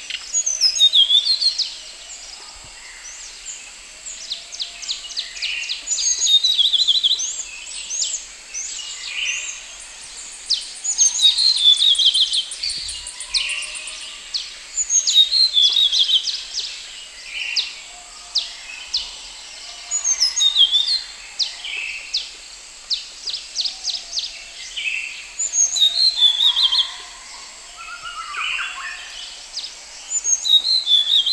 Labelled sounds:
Blue-throated Blue Flycatcher (Cyornis rubeculoides)